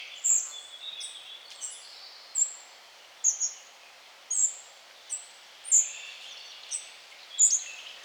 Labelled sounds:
Spotted Flycatcher (Muscicapa striata)
- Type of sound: alarm call, call
- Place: Juilly, Côte-d'Or, Bourgogne-Franche-Comté, France
- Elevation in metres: 300
- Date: 2023-07-05 07:30
- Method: in the hand